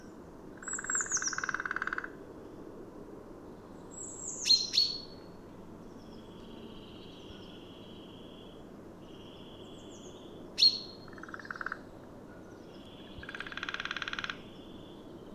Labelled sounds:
Lesser Spotted Woodpecker (Dryobates minor)
- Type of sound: drumming
- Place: Baggböle, Umeå, Västerbottens län, Sweden
- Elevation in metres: 10
- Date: 2018-04-13 07:00